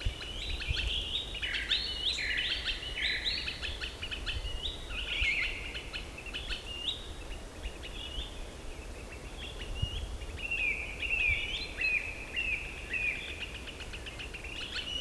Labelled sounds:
Green Sandpiper (Tringa ochropus)